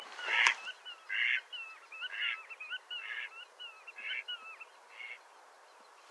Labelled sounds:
Mallard (Anas platyrhynchos)
- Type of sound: flight call
- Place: Slettnes wetland, Karlsøy, Troms, Norway
- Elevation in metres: 20
- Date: 2019-05-19 06:00